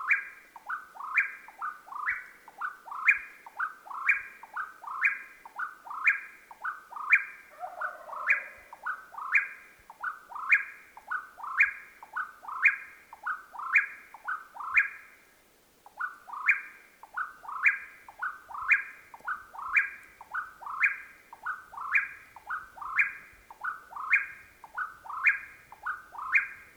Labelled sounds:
Mexican Whip-poor-will (Antrostomus arizonae)
- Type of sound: call